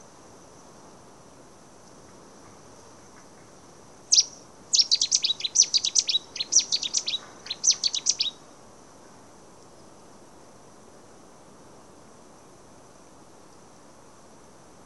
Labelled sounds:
Cetti's Warbler (Cettia cetti)
- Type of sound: song
- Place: Cahore Marsh, Ireland
- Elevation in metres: 0
- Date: 2022-04-22 19:00